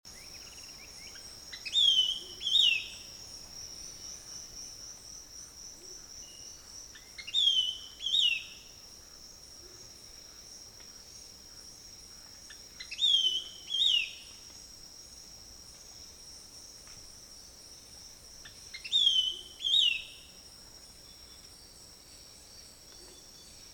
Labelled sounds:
Ringed Antpipit (Corythopis torquatus)
- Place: PNN Chiribiquete, cunaré- Amú, Colombia
- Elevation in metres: 350
- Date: 2001-01-02